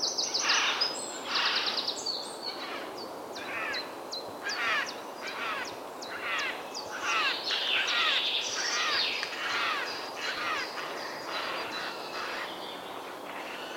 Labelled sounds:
Eurasian Jay (Garrulus glandarius)